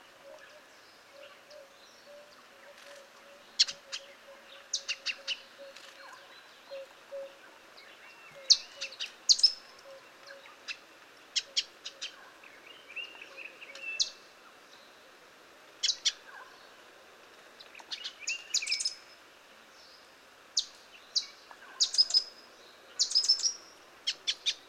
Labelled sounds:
Western Violet-backed Sunbird (Anthreptes longuemarei)
- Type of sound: song